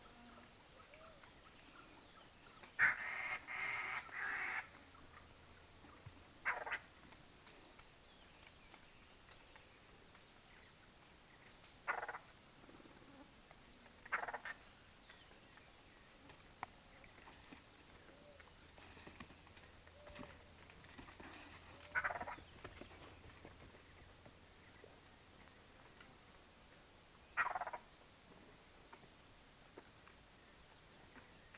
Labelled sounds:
Bicolored Wren (Campylorhynchus griseus)
- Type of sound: call
- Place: Rio Wuari, KM932, Troncal 10, Gran Sabana, Bolívar, Venezuela
- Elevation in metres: 850
- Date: 2013-02-06 06:17
- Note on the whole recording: Distance to mic. 20m. Calls of two (presumed pair) while foraging in head of mauritia palm